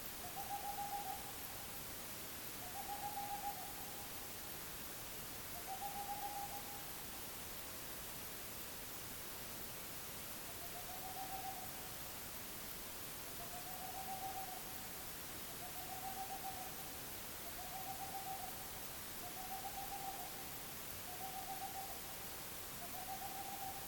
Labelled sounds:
Boreal Owl (Aegolius funereus)
- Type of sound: song